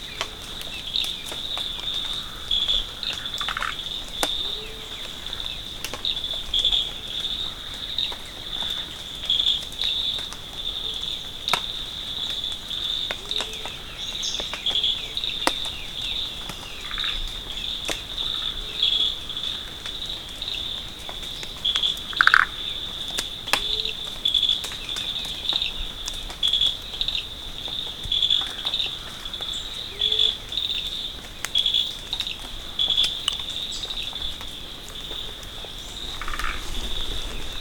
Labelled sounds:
Bougainville White-eye (Zosterops hamlini)
- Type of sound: call